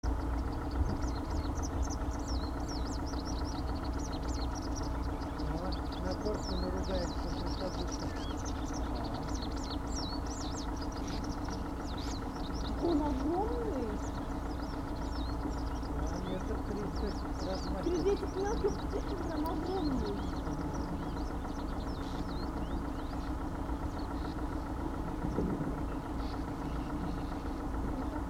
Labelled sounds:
White Wagtail (Motacilla alba)
- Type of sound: song
- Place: Morgaushskiy Rayon, Chuvashia, Russian Federation
- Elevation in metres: 60
- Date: 2020-06-17 20:00